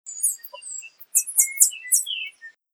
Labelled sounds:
Green-headed Tanager (Tangara seledon)
- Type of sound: song
- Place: Vila residencial usina GPS Copel, Antonina, Paraná, Brazil
- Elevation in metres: 130
- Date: 2017-11-06 11:30